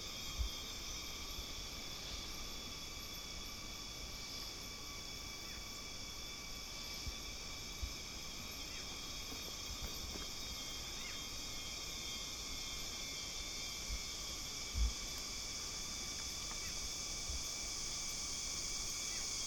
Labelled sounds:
Barred Cuckooshrike (Coracina lineata)